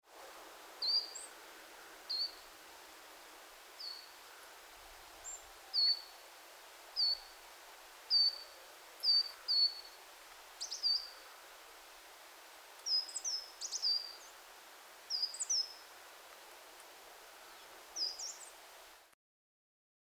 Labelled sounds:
Coal Tit (Periparus ater)
- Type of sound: call
- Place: Gmina Lipowiec Kościelny, mławski, mazowieckie, Poland
- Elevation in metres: 150
- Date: 2017-02-13 11:00